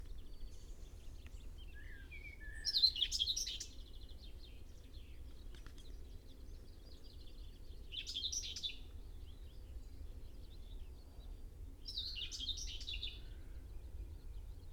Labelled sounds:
Common Whitethroat (Curruca communis)
- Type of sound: song
- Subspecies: communis
- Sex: male
- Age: adult
- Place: Ryedale District, (near Helperthorpe), North Yorkshire, England, United Kingdom
- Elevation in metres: 80
- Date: 2019-06-27 07:31
- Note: Whitethroat song ... not filtered ... parabolic ... background noise